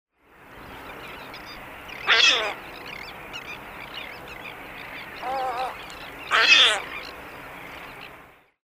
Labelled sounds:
California Gull (Larus californicus)
- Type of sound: call, flight call
- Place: J Street Marina, Chula Vista, San Diego Co, California, United States
- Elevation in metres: 0
- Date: 2019-07-08 06:29
- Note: two loud calls were from two calling at takeoff, the other call was from a bird on the ground, all three were 1st summer birds